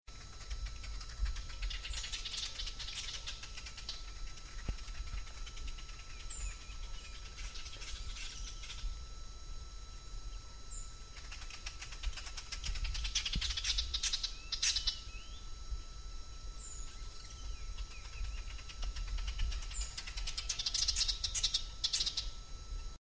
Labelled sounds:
Grey-barred Wren (Campylorhynchus megalopterus)
- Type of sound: Chatter
- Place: Above Cuernavaca, Mexico
- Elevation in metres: 2600
- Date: 2000-07-21 10:00
- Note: Pine Forest; Birds were in tops of trees; never have seen wrens so high